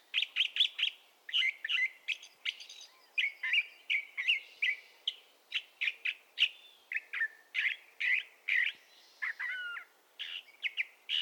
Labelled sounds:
California Thrasher (Toxostoma redivivum)
- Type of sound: song